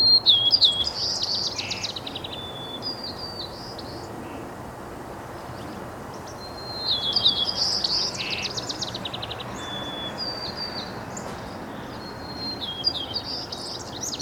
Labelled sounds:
White-crowned Sparrow (Zonotrichia leucophrys)
- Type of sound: song